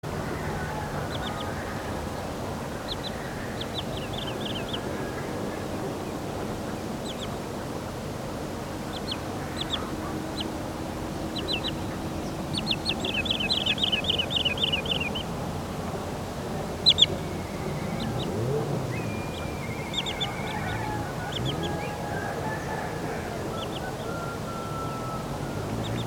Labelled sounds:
Wood Sandpiper (Tringa glareola)
- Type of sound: call, song
- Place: Kozlovskiy rayon, Chuvashia, Russian Federation
- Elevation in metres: 50
- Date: 2015-07-19 04:30